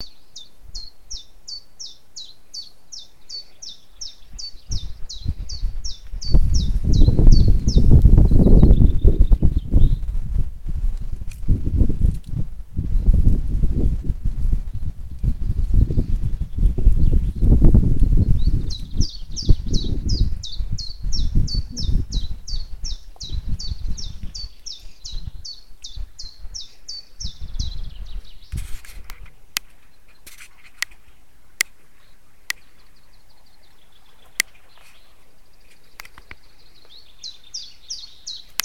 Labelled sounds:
Common Chiffchaff (Phylloscopus collybita)
- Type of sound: song
- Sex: male
- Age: adult
- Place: Prizzi, Province of Palermo, Sicily, Italy
- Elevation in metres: 600
- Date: 2022-05-29 12:00